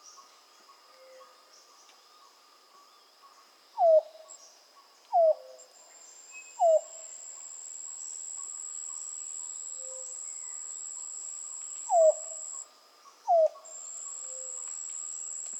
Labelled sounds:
Amazonian Antpitta (Hylopezus berlepschi)
- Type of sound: song